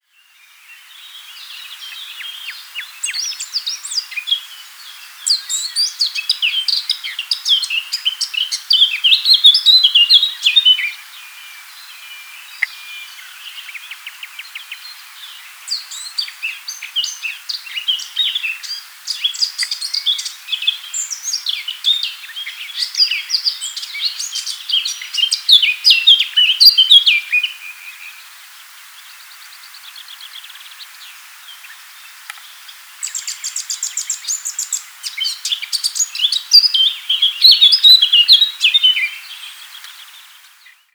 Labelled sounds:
Eurasian Blackcap (Sylvia atricapilla)
- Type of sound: song
- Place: Ioannina, Epirus, Decentralized Administration of Epirus and Western Macedonia, Greece
- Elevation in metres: 850
- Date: 2016-06-09 08:27